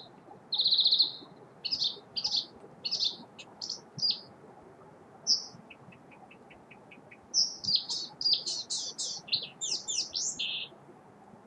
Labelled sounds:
Marsh Warbler (Acrocephalus palustris)
- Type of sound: song